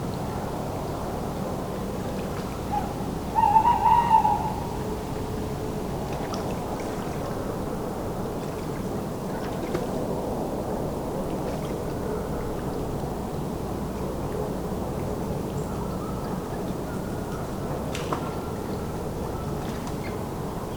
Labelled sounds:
Tawny Owl (Strix aluco)